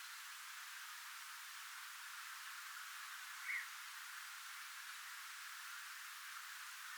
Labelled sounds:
Little Bittern (Ixobrychus minutus)
- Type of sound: nocturnal flight call
- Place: Tombeek Kerkstraat (near Overijse), Vlaams-Brabant, Vlaanderen, Belgium
- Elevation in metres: 50
- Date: 2021-08-11 02:00